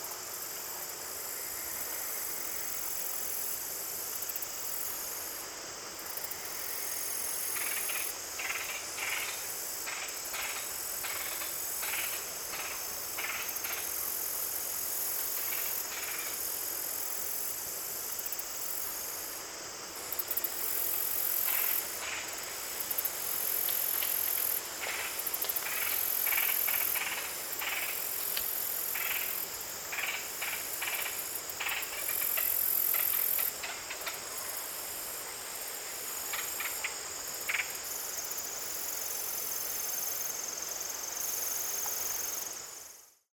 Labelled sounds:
Red-headed Woodpecker (Melanerpes erythrocephalus)
- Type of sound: call